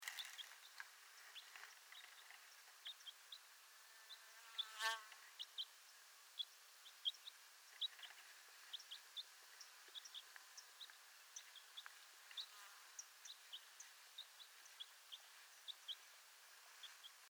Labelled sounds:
Red Crossbill (Loxia curvirostra)
- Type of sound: call
- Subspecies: stricklandi
- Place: Crest Trail, Chiricahua Mountains, United States
- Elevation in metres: 2700
- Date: 2020-09-16 10:20